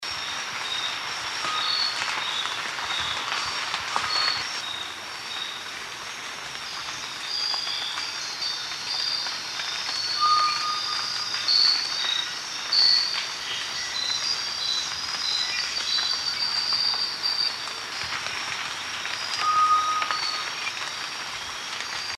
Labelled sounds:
Solitary Tinamou (Tinamus solitarius)
- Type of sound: song
- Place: Ribeirão Ronca Água, Estação Veracel, Santa Cruz Cabrália, Bahia, Brazil
- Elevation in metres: 85
- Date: 2004-02-09 18:30
- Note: DCB 469-6